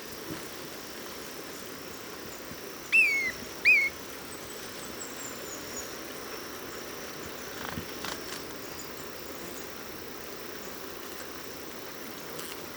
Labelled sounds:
Pale-edged Flycatcher (Myiarchus cephalotes)
- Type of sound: call, song
- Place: Alto Nieve, east of Abra Patricia, San Martín, Peru
- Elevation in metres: 2000
- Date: 2022-11-15 11:00